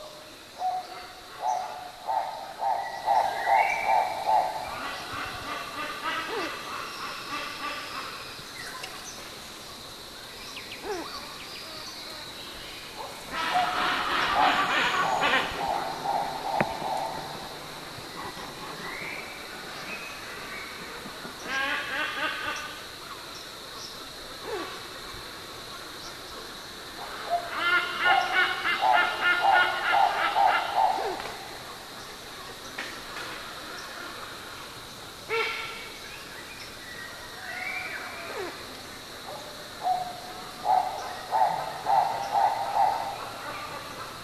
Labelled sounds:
Fischer's Turaco (Tauraco fischeri)
- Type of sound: song
- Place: Amani_East_Usambara_Tanzania, Tanzania
- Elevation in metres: 1026
- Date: 2022-05-25 07:46